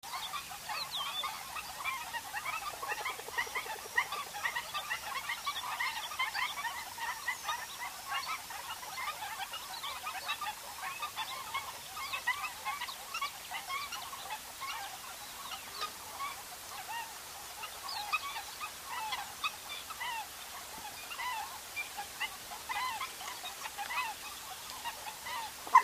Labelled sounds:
Black-winged Stilt (Himantopus himantopus)
- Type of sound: call
- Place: brazo del este, sevilla, andalucía, Spain
- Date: 2016-01-22
- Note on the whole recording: parte 2 de 2. Songscape de cigueñuela obtenido mediante audiotrampeo dejando la grabadora en un carrizal cercano a una tabla de arroz en proceso de desecación. El ecosistema consiste en una serie de campos de arroz irrigados por acequias y canales que forman meandros y charcas y tienen gran cantidad de vegetación riparia. Es en estos últimos donde se encuentra la mayor cantidad de especies de aves. También hay algunos valdíos y almajares